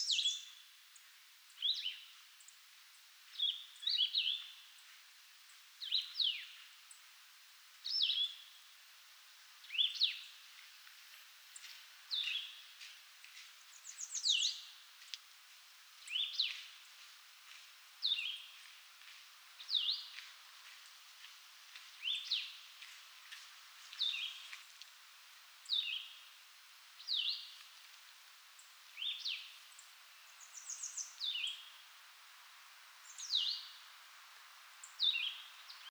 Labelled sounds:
Blue-headed Vireo (Vireo solitarius)
- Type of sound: song